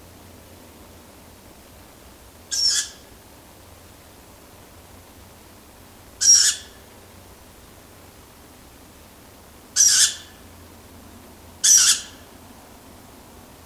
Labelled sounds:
Tawny Owl (Strix aluco)
- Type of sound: begging call